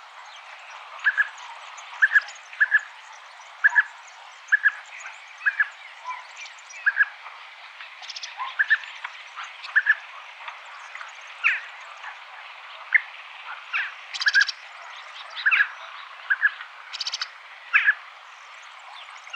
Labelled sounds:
European Bee-eater (Merops apiaster)